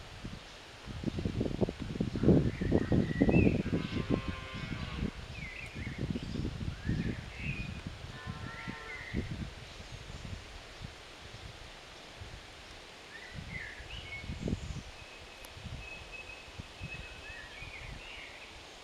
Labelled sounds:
Common Blackbird (Turdus merula)
- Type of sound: song